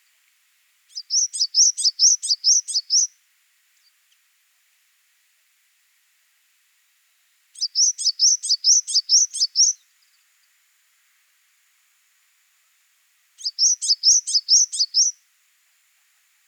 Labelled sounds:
Japanese Tit (Parus minor)
- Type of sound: song
- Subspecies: nigriloris
- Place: Ohara (near Taketomi), Yaeyama District, Okinawa, Japan
- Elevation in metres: 20
- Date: 2017-03-16 09:30
- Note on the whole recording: This form sometimes referred to as 'Ishigaki Tit'